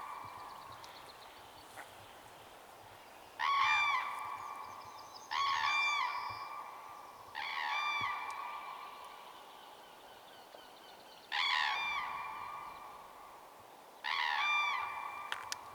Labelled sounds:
Common Crane (Grus grus)